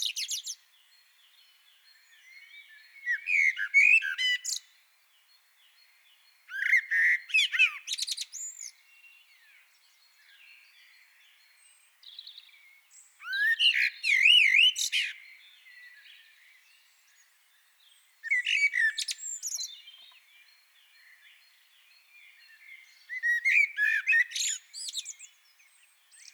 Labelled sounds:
Common Blackbird (Turdus merula)
- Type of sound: dawn song